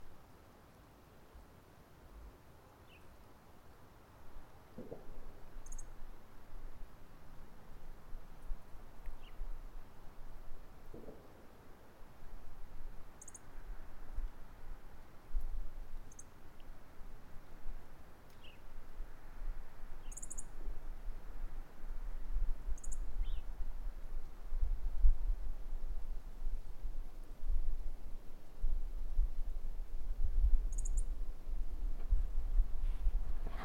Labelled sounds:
Dark-eyed Junco (Junco hyemalis)
- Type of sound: call
- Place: Massachusetts (near Easton), Bristol County, Massachusetts, United States
- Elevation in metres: 70
- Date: 2017-01-07 10:00
- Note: Recorded using Olympus LS-P2 using internal mics